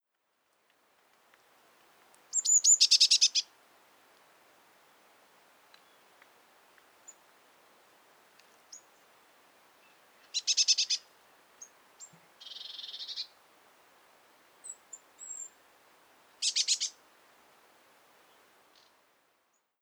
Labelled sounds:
Eurasian Blue Tit (Cyanistes caeruleus)
- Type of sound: call
- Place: Haaslava, Kastre Rural Municipality, Tartu maakond, Estonia
- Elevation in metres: 30
- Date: 2021-08-02 06:30